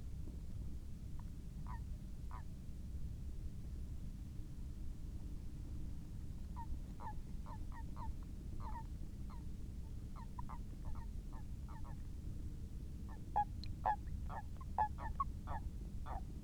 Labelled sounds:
Common Toad (Bufo bufo)
- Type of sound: advertisement call